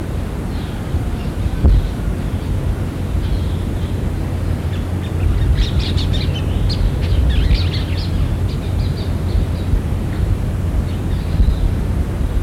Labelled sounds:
Kosrae White-eye (Zosterops cinereus)
- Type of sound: call
- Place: Pacific Tree Lodge, Mangroves, Kosrae, Federated States of Micronesia, Micronesia
- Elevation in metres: 5
- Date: 2008-10-08 6:00